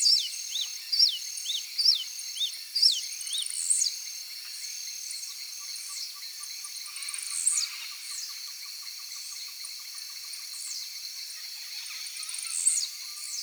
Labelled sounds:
Blue-black Grassquit (Volatinia jacarina)